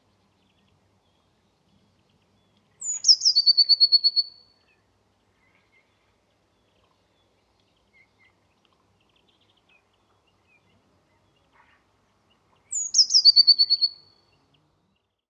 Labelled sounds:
Eurasian Blue Tit (Cyanistes caeruleus)
- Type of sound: song